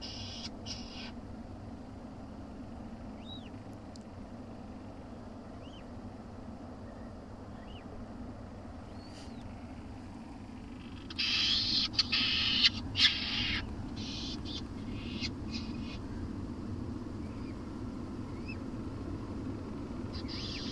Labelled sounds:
Wedge-rumped Storm Petrel (Hydrobates tethys)